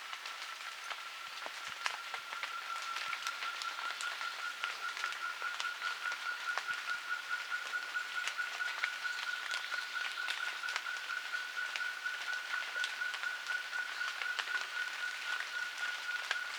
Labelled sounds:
Schwartz's Antthrush (Chamaeza turdina)
- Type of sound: song